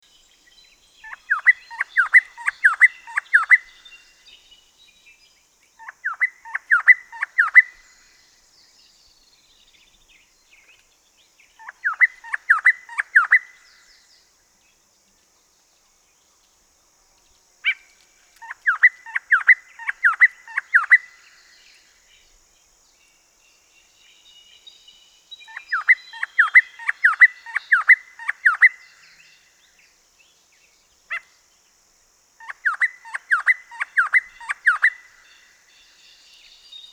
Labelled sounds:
Spotted Wren (Campylorhynchus gularis)
- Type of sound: song
- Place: Reserva Chara Pinta, Sinaloa, Mexico
- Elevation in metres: 2200
- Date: 2015-06-02 16:20
- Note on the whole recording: natural vocalization; songs from the same bird as in XC265984